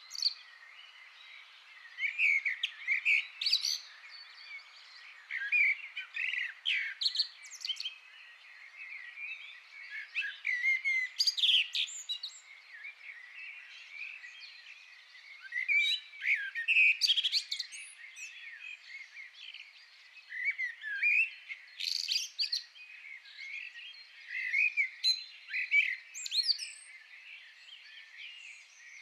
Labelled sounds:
Common Blackbird (Turdus merula)